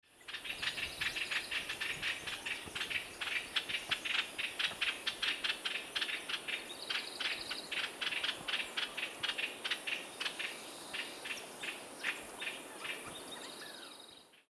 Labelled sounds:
Cabanis's Greenbul (Phyllastrephus cabanisi)
- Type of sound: call
- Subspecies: sucosus
- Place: Saimo Hills, Kenya
- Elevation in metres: 2500
- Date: 2018-11-05 09:00